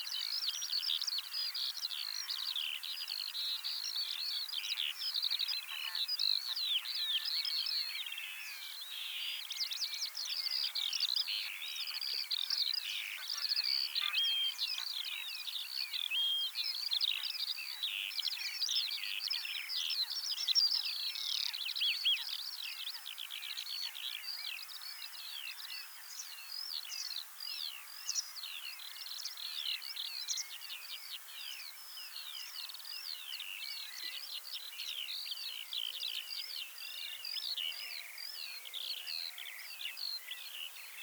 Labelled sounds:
Eurasian Skylark (Alauda arvensis)
- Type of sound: song